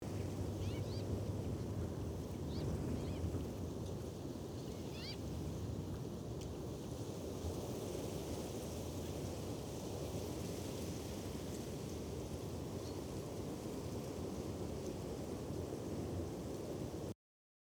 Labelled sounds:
Brambling (Fringilla montifringilla)
- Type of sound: flight call
- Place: De Kerf (near Schoorl), Bergen, Noord-Holland, Netherlands
- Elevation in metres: 0
- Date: 2020-11-04 10:00